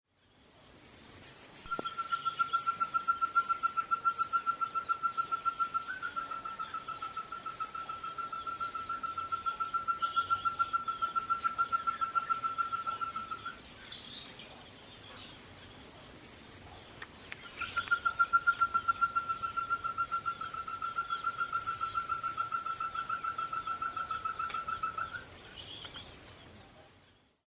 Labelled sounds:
Pacific Pygmy Owl (Glaucidium peruanum)
- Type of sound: song
- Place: Carretera Limón - La Victoria, Macará, Loja, Ecuador
- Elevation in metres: 950
- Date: 2011-11-17 06:30